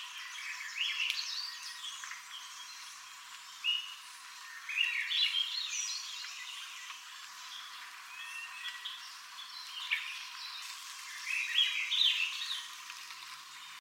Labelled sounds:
Swainson's Thrush (Catharus ustulatus)